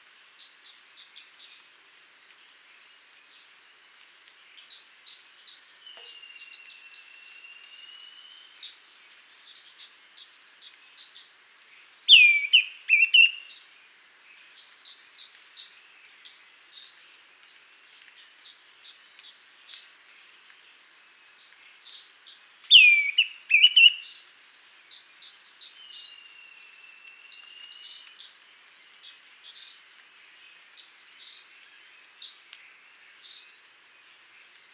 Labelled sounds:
Greenish Schiffornis (Schiffornis virescens)
- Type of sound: song